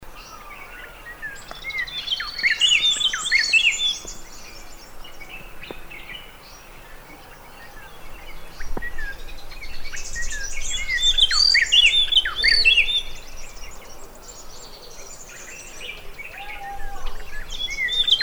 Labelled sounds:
White-browed Robin-Chat (Cossypha heuglini)
- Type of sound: song
- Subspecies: heuglini
- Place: Hawassa, Sidama, Southern Nations, Nationalities, and People's Region, Ethiopia
- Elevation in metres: 1700
- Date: 2011-11-16 06:02
- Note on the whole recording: Uploaded mostly for geographic coverage. Ssp fide HBW. Bird in garden of hotel. Traffic noise